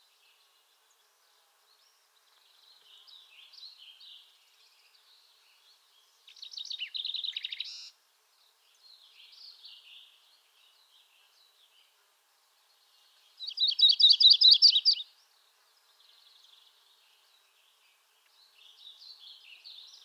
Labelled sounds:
Audubon's Warbler (Setophaga auduboni)
- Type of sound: song